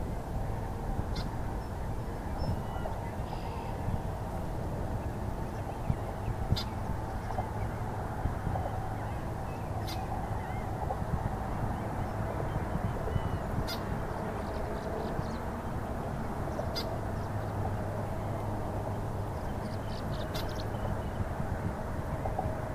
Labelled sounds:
Red-winged Blackbird (Agelaius phoeniceus)
- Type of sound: call, song
- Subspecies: phoeniceus
- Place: Jamaica Bay Wildlife Refuge, Queens, New York, United States
- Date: 2012-04-15 16:00
- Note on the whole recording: Single perched male, giving mostly "chuck" calls and one song toward the end